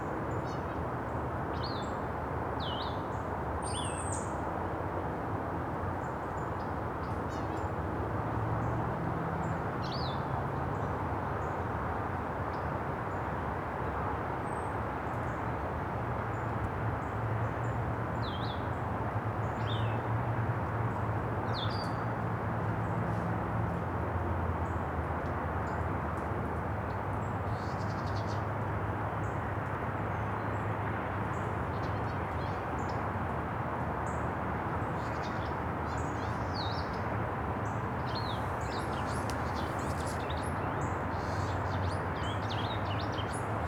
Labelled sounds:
Blue-headed Vireo (Vireo solitarius)
- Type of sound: call, song, subsong
- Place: 10 (near Shreveport), Bossier Parish, Louisiana, United States
- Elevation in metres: 50
- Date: 2014-04-16 07:37
- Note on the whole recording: Noise. Natural. Low quiet sub-song interspersed with calls as I approached. Stoner east woods